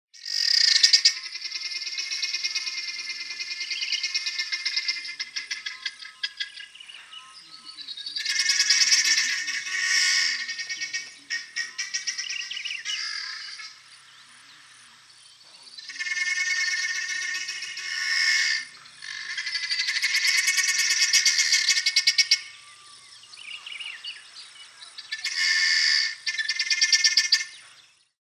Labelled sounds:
Helmeted Guineafowl (Numida meleagris)
- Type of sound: call
- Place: Kilimanjaro Golf and Wildlife Estate, Usa River, Arusha, Tanzania
- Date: 2019-10-28 11:00